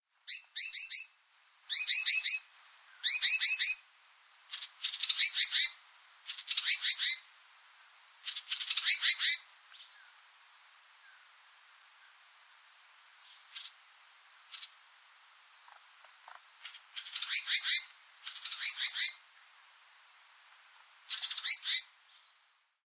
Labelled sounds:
Blue-mantled Crested Flycatcher (Trochocercus cyanomelas)
- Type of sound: call
- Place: Kowie River valley, Bathurst District, Eastern Cape, South Africa
- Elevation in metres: 110
- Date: 2019-07-15 17:08
- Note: Flitting about in the mid-stratum and canopy of riverine forest